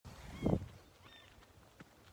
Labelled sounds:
Common Buzzard (Buteo buteo)
- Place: Uppsala, Uppsala, Uppsala län, Sweden
- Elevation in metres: 10
- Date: 2022-03-10 16:33
- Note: One individual chasing another who has a rodent in their claws